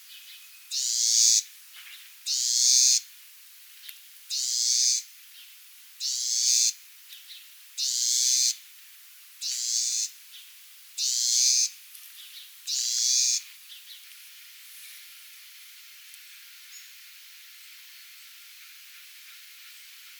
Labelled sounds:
Bewick's Wren (Thryomanes bewickii)